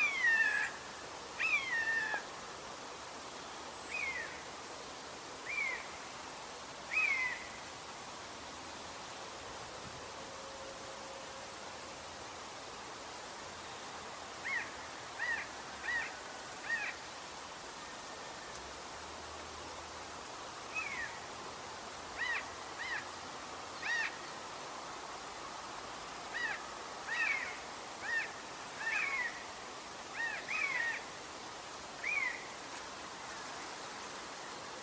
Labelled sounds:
Common Buzzard (Buteo buteo)
- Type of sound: call